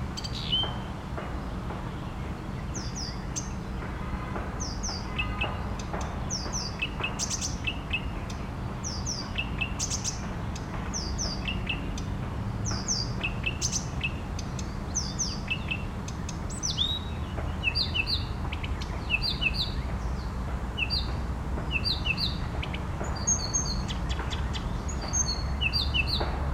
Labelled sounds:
Blyth's Reed Warbler (Acrocephalus dumetorum)
- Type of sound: song